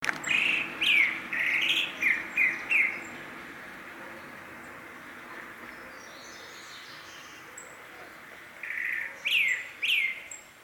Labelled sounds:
Chalk-browed Mockingbird (Mimus saturninus)
- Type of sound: call
- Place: Juiz de Fora, Minas Gerais, Brazil
- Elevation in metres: 700
- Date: 2018-02-03 08:30